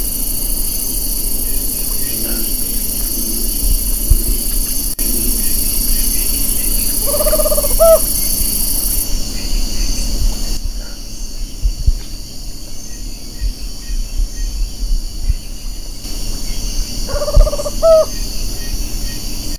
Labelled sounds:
Tropical Screech Owl (Megascops choliba)
- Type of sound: song